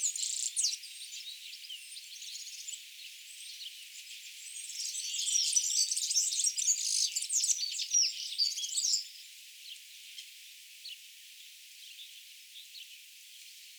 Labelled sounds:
European Serin (Serinus serinus)
- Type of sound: song